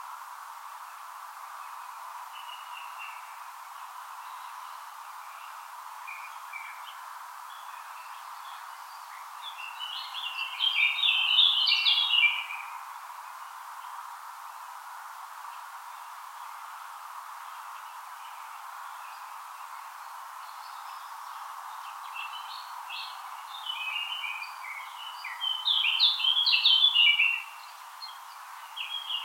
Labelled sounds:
Eurasian Blackcap (Sylvia atricapilla)
- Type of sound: song